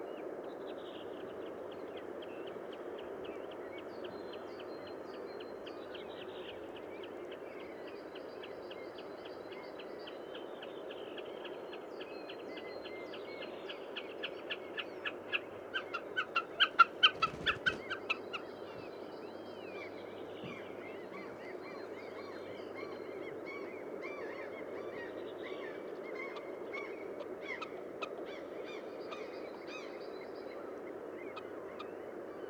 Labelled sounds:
Common Snipe (Gallinago gallinago)